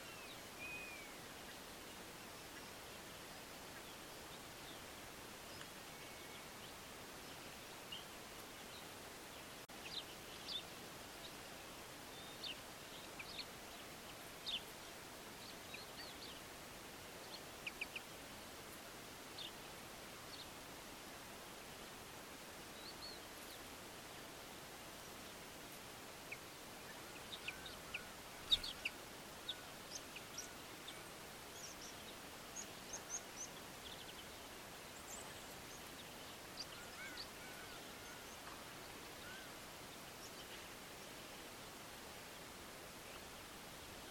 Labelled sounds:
Common Linnet (Linaria cannabina)